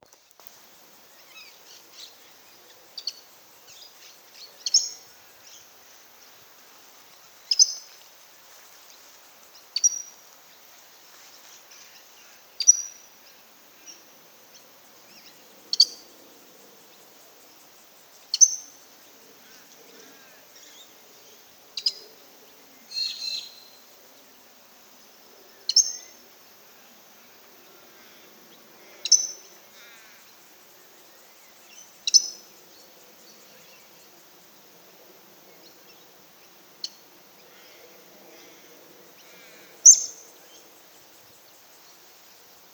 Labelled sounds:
Buff-banded Rail (Hypotaenidia philippensis)
- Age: adult
- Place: Viewbank, Banyule City, Victoria, Australia
- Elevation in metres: 20
- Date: 2019-12-19 10:00
- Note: Recording was normalised and a high pass filter was used Wetland vegetation. At least five birds present. Three adults and two young still in blackish plumage. It is possible the calls were uttered because of my presence. The birds seemed mildly concerned, perhaps because of the presence of juvenile birds